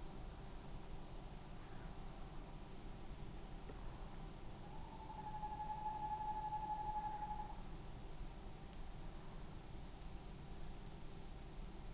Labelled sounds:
Tawny Owl (Strix aluco)